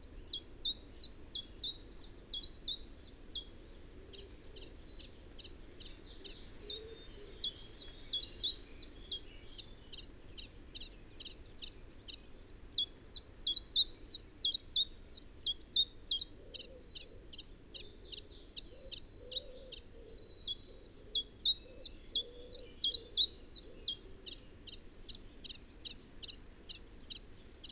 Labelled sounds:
Common Chiffchaff (Phylloscopus collybita)
- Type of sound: song